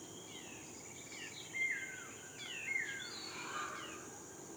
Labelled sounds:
Buff-throated Woodcreeper (Xiphorhynchus guttatus)
- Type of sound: song
- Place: Manacapuru, Amazonas, Brazil
- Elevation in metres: 40
- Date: 2019-08-13 08:00